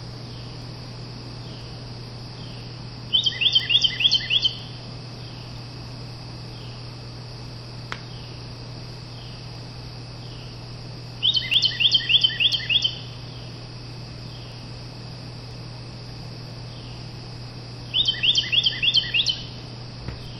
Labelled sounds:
Carolina Wren (Thryothorus ludovicianus)
- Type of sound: song